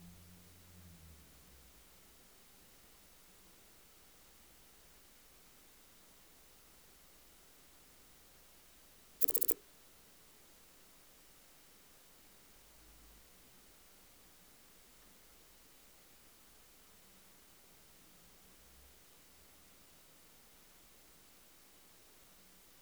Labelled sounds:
Graceful Bush-cricket (Pachytrachis gracilis)
- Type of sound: calling song